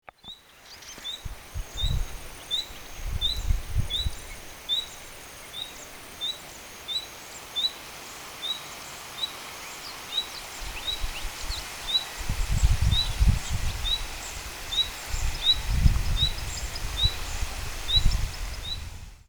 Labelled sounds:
Common Nightingale (Luscinia megarhynchos)
- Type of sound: call
- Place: Marjal dels Moros (Sagunt), Valencia, Comunidad Valenciana, Spain
- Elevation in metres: 0
- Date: 2020-06-17 19:31
- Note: Zona arbolada en el perímetro de la marjal